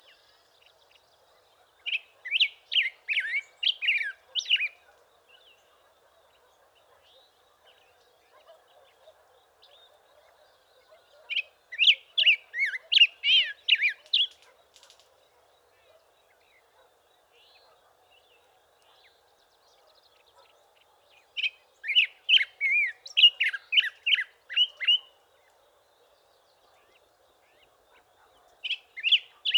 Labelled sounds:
Black-headed Grosbeak (Pheucticus melanocephalus)
- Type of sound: song
- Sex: male
- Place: San Augustin Etla, camino al bosque, Mexico
- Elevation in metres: 1900
- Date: 2023-05-10 07:15